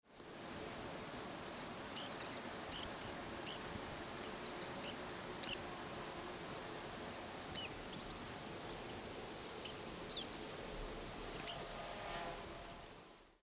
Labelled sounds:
Tree Pipit (Anthus trivialis)
- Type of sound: flight call
- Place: Holme Moss, West Yorkshire, England, United Kingdom
- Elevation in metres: 500
- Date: 2022-09-03 10:15